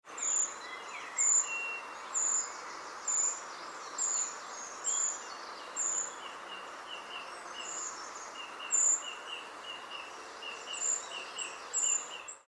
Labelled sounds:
Common Blackbird (Turdus merula)
- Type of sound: call
- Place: Sete Fontes, São Victor (near Braga) Braga, Portugal
- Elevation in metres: 220
- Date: 2020-05-20 8:57